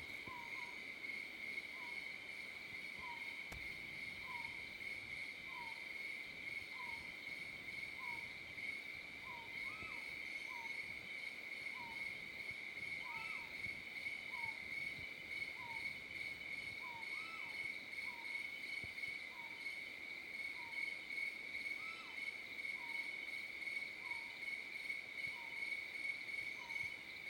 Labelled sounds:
Sao Tome Scops Owl (Otus hartlaubi)